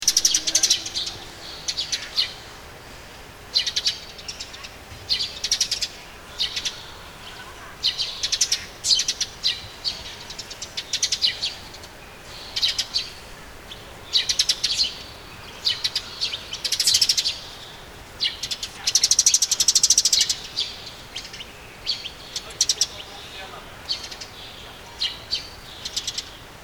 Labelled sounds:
Eurasian Tree Sparrow (Passer montanus)
- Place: Department of Lifescience, National Taiwan University, Taipei, Taiwan
- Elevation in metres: 15
- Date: 2011-03-19 10:04